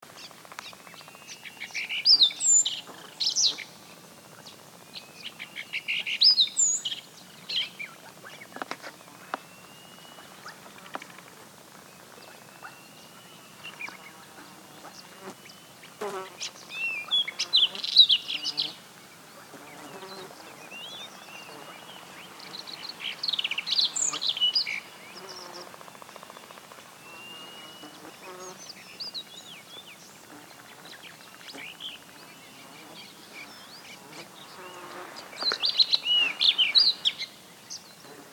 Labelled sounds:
Sabota Lark (Calendulauda sabota)
- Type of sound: song
- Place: Benfontijn Gamereserve, Lejweleputswa, Free State, South Africa
- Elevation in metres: 1200
- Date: 2013-02-01